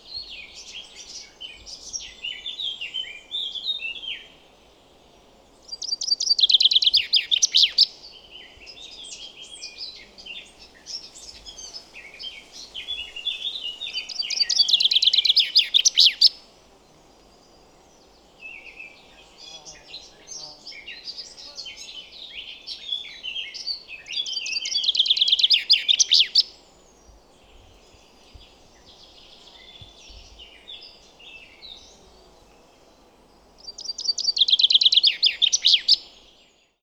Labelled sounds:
Common Chaffinch (Fringilla coelebs)
- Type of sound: song